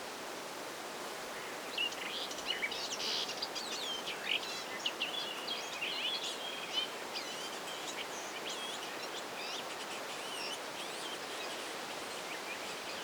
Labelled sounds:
Garden Warbler (Sylvia borin)